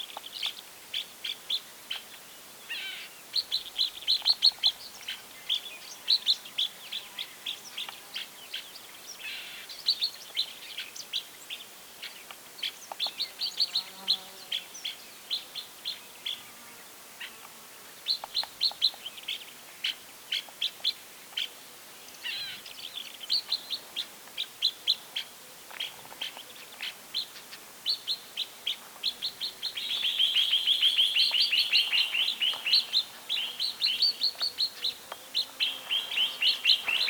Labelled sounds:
Eastern Rock Nuthatch (Sitta tephronota)
- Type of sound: alarm call, call
- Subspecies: tephronota
- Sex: female, male
- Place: Zhanakorgan District, Kyzylorda Province, Kazakhstan
- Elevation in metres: 360
- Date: 2014-05-03 07:00